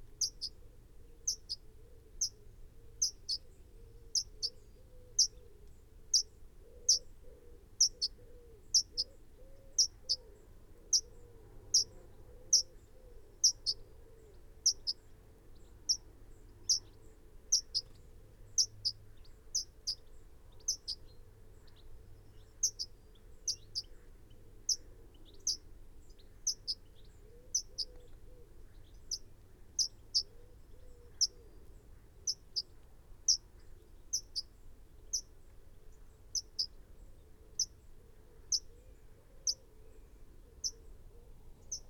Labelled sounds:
Yellowhammer (Emberiza citrinella)
- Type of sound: call